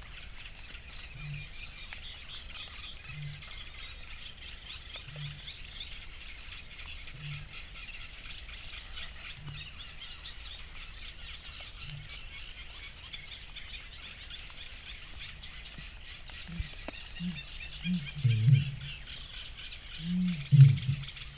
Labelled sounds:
Eurasian Bittern (Botaurus stellaris)
- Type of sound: song